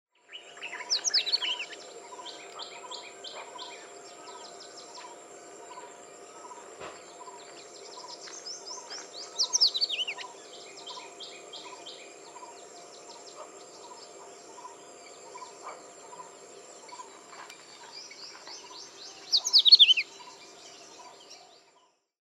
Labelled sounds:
Indian Robin (Copsychus fulicatus)
- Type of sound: song
- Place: Tissamaharama area, Sri Lanka
- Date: 2016-03-28 8:00